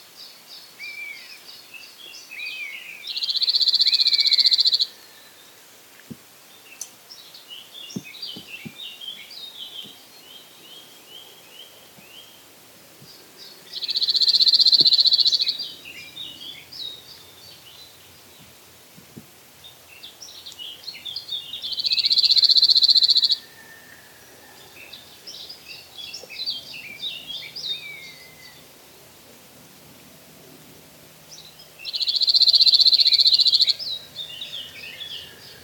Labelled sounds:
Cirl Bunting (Emberiza cirlus)
- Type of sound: song